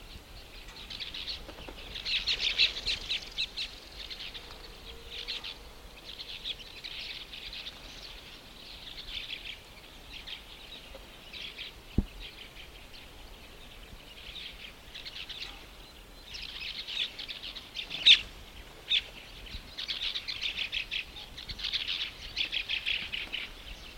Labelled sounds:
South African Cliff Swallow (Petrochelidon spilodera)
- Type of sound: call